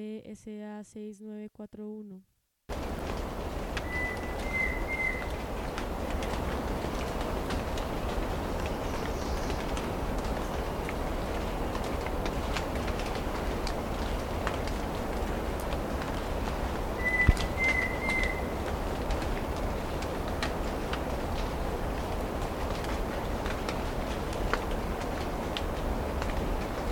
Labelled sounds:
White-bellied Antpitta (Grallaria hypoleuca)